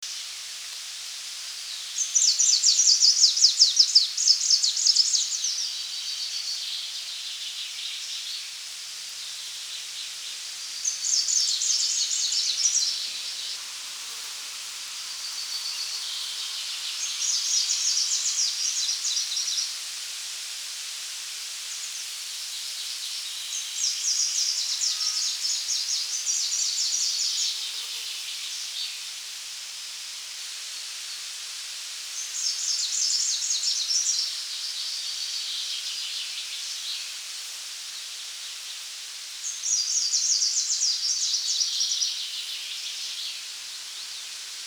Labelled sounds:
Greenish Warbler (Phylloscopus trochiloides)
- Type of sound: song
- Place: Hel, pucki, pomorskie, Poland
- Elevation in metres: 10
- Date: 2018-06-02 09:00